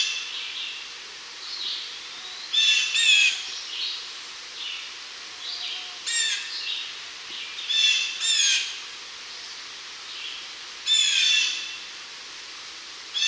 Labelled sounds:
Blue Jay (Cyanocitta cristata)
- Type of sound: call